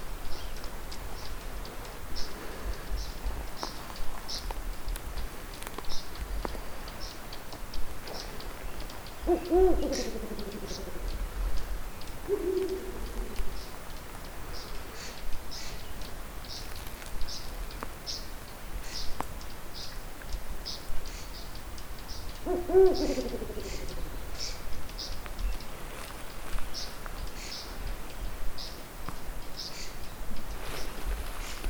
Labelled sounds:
Lesser Horned Owl (Bubo magellanicus)
- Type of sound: song